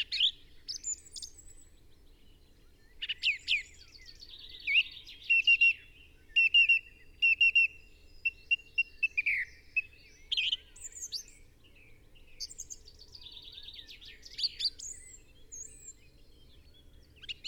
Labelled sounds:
Song Thrush (Turdus philomelos)
- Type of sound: song